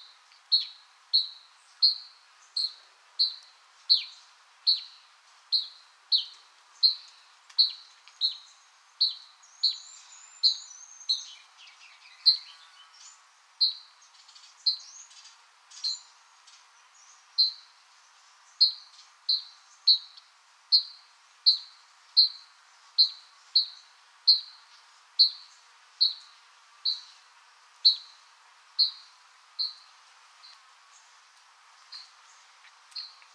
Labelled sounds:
Canyon Wren (Catherpes mexicanus)
- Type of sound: call